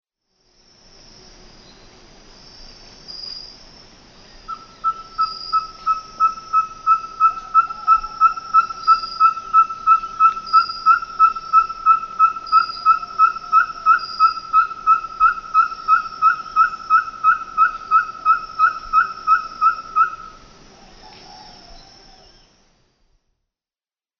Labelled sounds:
Ferruginous Pygmy Owl (Glaucidium brasilianum)
- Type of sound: Song
- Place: Ilha Paraíso, Jaguaripe, Bahia., Brazil
- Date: 2009-08-17 5:10